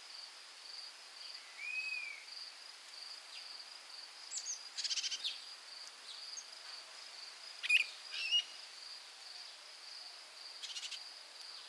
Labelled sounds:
Dusky-capped Flycatcher (Myiarchus tuberculifer)
- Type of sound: call